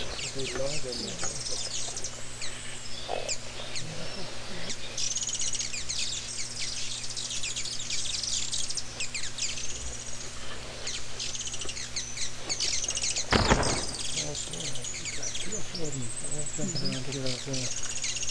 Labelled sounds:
Fiery-throated Hummingbird (Panterpe insignis)
- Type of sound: call
- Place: Bajo Gloria, Genesis II Natural Area, Costa Rica
- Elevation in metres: 2300
- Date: 1992-03-23 06:45